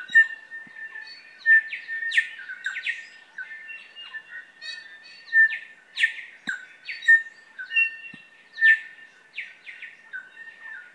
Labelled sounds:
New Zealand Bellbird (Anthornis melanura)
- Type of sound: song